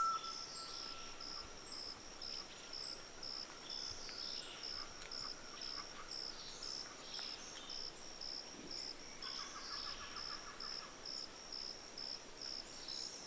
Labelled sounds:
Thicket Tinamou (Crypturellus cinnamomeus)
- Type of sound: song